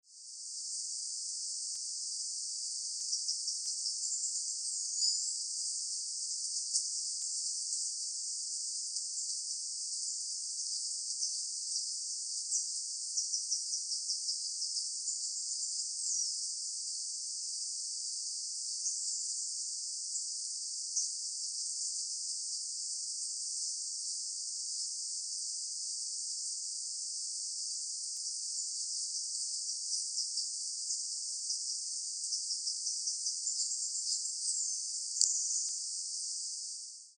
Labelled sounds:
Green Twinspot (Mandingoa nitidula)
- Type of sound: song
- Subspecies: chubbi
- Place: Gwassi Hills, Kenya
- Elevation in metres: 1870
- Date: 2014-11-02 08:30
- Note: Some filtering but still plenty of noise. Call is quiet but otherwise clear; three repetitions with a trill at the end of the last one. Two or more birds? Recorded in humid and dense stream side thicket under remnant forest canopy. A scarce bird in Kenya. Thanks to B. Finch for assistance with ID